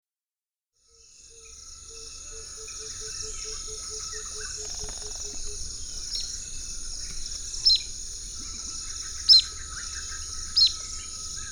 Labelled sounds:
Black Bee-eater (Merops gularis)
- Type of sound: call
- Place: Sanaga-Maritime, Littoral Region, Cameroon
- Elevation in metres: 10
- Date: 2005-02-19